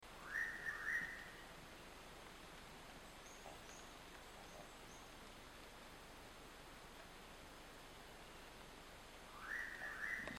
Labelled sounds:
Noisy Pitta (Pitta versicolor)
- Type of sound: call
- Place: O'Reilly, Scenic Rim Regional, Queensland, Australia
- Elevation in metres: 1000
- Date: 2016-12-23 12:30
- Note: A bird calling twice from beside a path